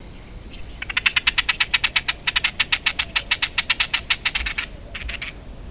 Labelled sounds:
Cactus Wren (Campylorhynchus brunneicapillus)
- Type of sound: alarm call
- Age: adult
- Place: Finisterra, Pima County, Arizona, United States
- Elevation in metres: 950
- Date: 2023-05-08 07:00
- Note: Trimmed and normalized. Alarm call given while bringing food to its nest in staghorn cholla